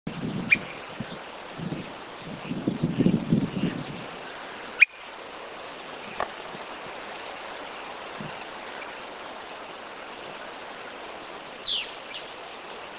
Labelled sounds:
Brown-crested Flycatcher (Myiarchus tyrannulus)
- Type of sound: call
- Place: São Domingos, State of Goiás, Brazil
- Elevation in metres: 800
- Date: 2014-08-19 08:10
- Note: Wind. Serra Geral, boundary Bahia state